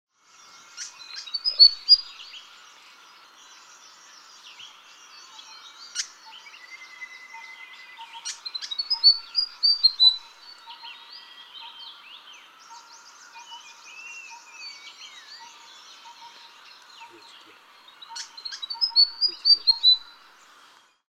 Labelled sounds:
White-throated Fantail (Rhipidura albicollis)
- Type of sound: call, song
- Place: Eagle Nest, Lama camp area, Arrunachal Pradesh, India
- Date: 2018-03-30 06:30